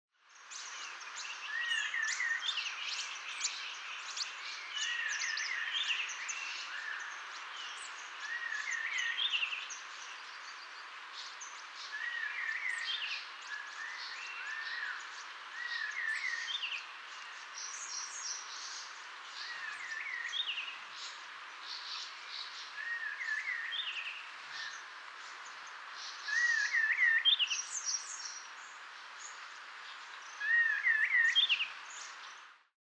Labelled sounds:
Hoary-throated Barwing (Actinodura nipalensis)